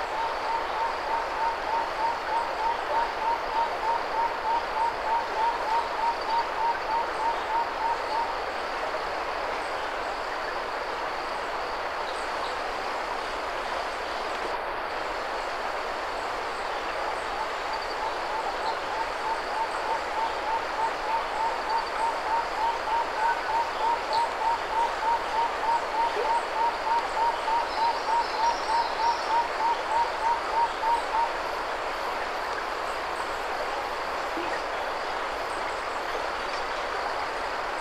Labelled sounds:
Spotted Bamboowren (Psilorhamphus guttatus)
- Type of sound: song